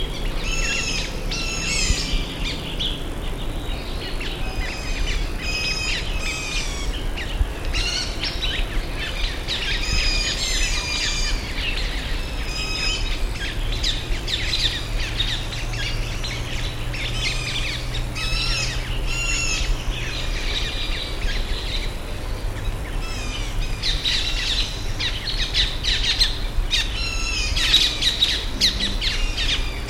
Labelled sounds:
Black Bulbul (Hypsipetes leucocephalus)
- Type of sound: call